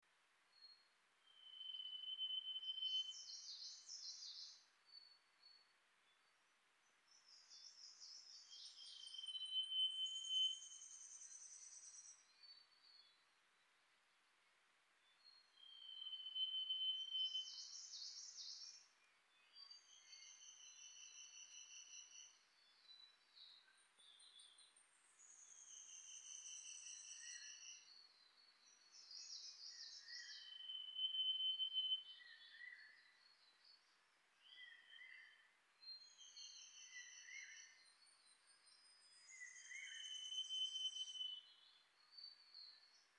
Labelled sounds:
Black-headed Sibia (Heterophasia desgodinsi)
- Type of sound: song
- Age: adult
- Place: 太子垭, Hubei Province Shen Nongjia NR, China
- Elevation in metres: 2600
- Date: 2023-05-13 11:22